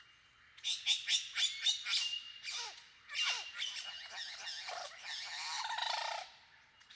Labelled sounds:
Superb Lyrebird (Menura novaehollandiae)
- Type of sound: song
- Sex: male
- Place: Watagan National Park (near Laguna), New South Wales, Australia
- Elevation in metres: 380
- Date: 2013-07-10 09:00
- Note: mimicry: Satin Bowerbird